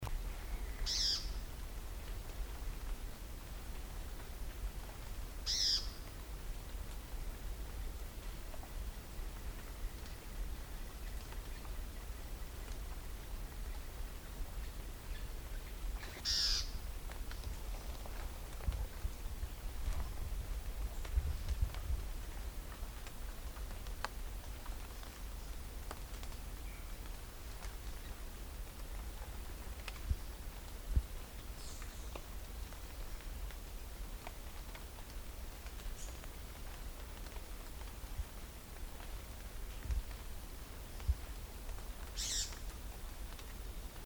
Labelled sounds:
Star-throated Antwren (Rhopias gularis)
- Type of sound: call
- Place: Parque Nacional Itatiaia (Hotel Simon), Rio de Janeiro, Brazil
- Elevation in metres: 1080
- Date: 2004-02-25